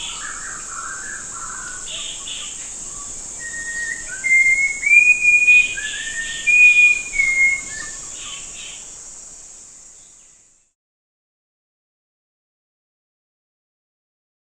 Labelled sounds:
Rufous-crowned Babbler (Malacopteron magnum)
- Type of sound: song